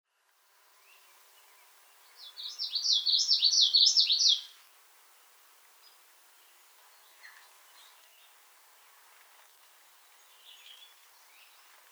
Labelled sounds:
Common Yellowthroat (Geothlypis trichas)
- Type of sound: song
- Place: Réserve nationale de faune du lac Saint-François, Le Haut-Saint-Laurent, Québec, Canada
- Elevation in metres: 50
- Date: 2015-07-04 16:05
- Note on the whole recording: Habitat: shrubland, young deciduous forest, freshwater lake, freshwater marsh